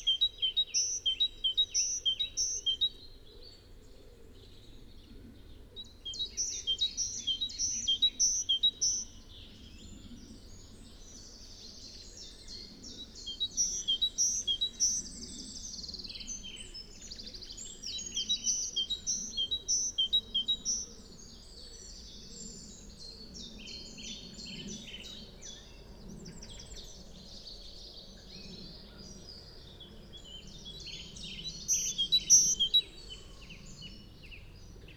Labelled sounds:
Great Tit (Parus major)
- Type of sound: song